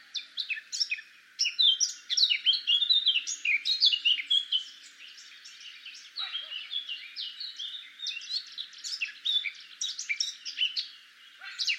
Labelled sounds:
Eurasian Blackcap (Sylvia atricapilla)
- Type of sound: song
- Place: Gerani, Chania, Crete, Greece
- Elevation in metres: 10
- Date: 2013-05-09 07:00
- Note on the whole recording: Lito Beach Hotel